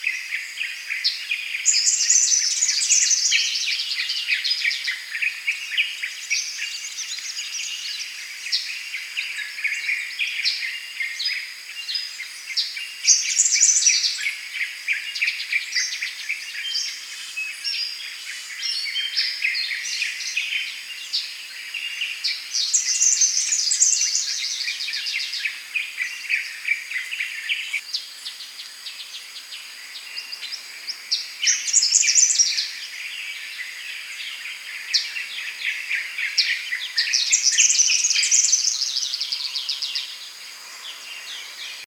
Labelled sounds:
Northern Double-collared Sunbird (Cinnyris reichenowi)
- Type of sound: song